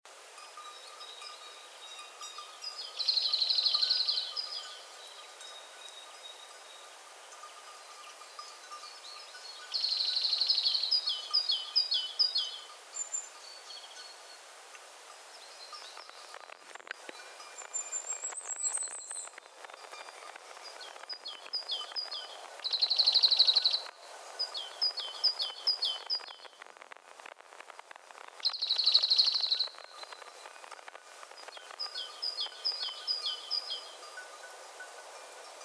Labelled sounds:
Cirl Bunting (Emberiza cirlus)
- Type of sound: song
- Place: Pla de Mallorca (near Santa Margalida), Illes Balears, Illes Balears, Spain
- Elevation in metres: 30
- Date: 2016-04-21 17:00